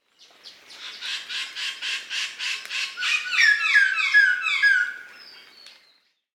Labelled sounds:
Belford's Melidectes (Melidectes belfordi)
- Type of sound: call, song
- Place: near Kumul Lodge, Enga province, Papua New Guinea
- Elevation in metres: 2400
- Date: 2012-07-24 07:30